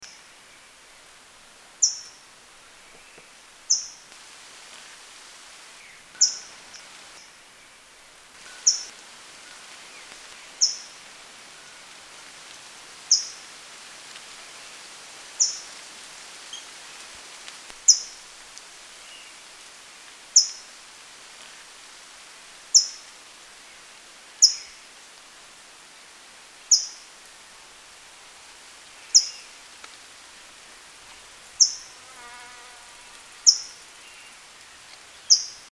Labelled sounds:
Eastern Miombo Sunbird (Cinnyris manoensis)
- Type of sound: song
- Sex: male
- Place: Dzalamyama - s of lodge nr dambo, Central Region, Malawi
- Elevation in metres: 1200
- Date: 2015-12-14 10:33
- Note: Ssp based on map in HBW-Birdlife illustrated checklist where this is treared as Eastern Miombo Sunbird